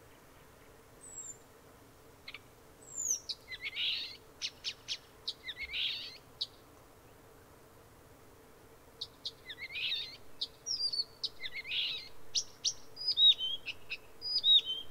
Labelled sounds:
Blyth's Reed Warbler (Acrocephalus dumetorum)